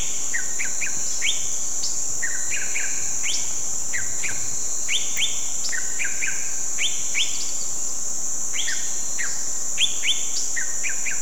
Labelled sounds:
Selva Cacique (Cacicus koepckeae)
- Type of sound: call